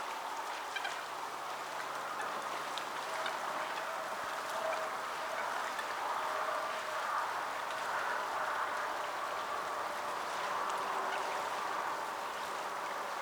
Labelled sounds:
American Coot (Fulica americana)
- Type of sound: call